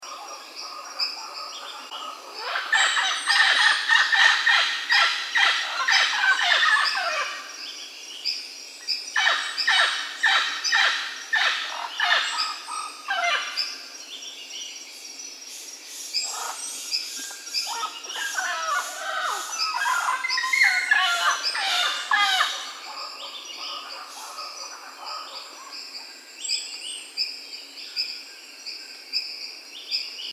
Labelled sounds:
Diademed Amazon (Amazona diadema)
- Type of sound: song
- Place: Ilhas Lago Balbina, Brazil
- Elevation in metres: 40
- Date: 2013-10-21 05:30